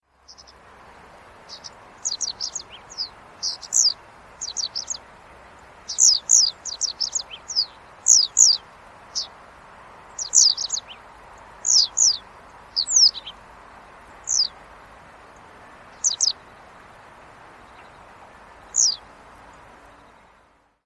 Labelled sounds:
Japanese Wagtail (Motacilla grandis)
- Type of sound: Song
- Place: West Daejeon, South Korea
- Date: 2011-10-30 07:36